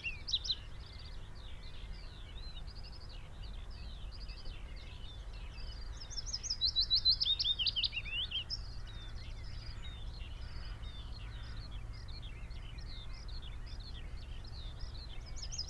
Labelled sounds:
Willow Warbler (Phylloscopus trochilus)
- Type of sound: song